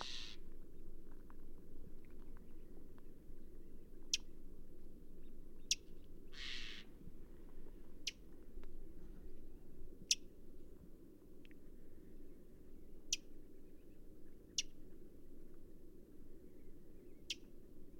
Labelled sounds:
Slate-colored Fox Sparrow (Passerella schistacea)
- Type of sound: call